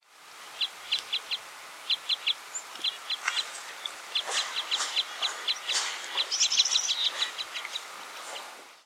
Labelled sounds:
Red Crossbill (Loxia curvirostra)
- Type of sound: call, flight call
- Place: Diamondfield Jack Campground, South Hills, Sawtooth National Forest, Cassia County, Idaho, United States
- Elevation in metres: 2100
- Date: 2014-11-16 13:05
- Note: Call type identified with help from Cody Porter, a graduate student of Craig Benkman's. eBird checklist